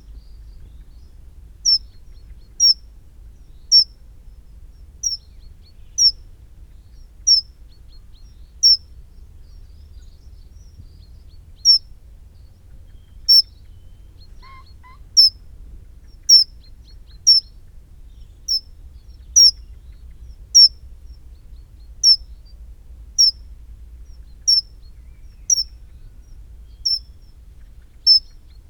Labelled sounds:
Dunnock (Prunella modularis)
- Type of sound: call